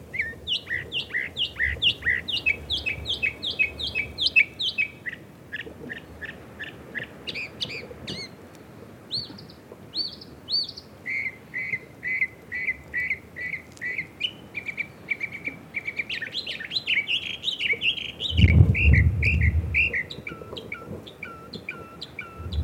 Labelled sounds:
Northern Mockingbird (Mimus polyglottos)
- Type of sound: song